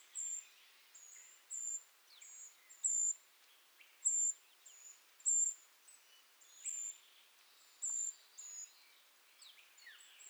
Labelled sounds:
Brown Creeper (Certhia americana)
- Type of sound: call